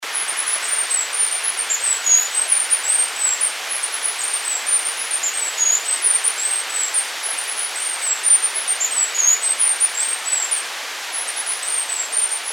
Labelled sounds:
Olive Finch (Arremon castaneiceps)
- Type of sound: song
- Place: Afluente, San Martin, Peru
- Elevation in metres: 1400
- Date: 2013-07-01 10:00
- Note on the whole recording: Response to playback from a bird about 1m up in brush edge over small brook at roadside culvert. Bird seen well. This is, as far as I know, the first report of the species from the Abra Patricia area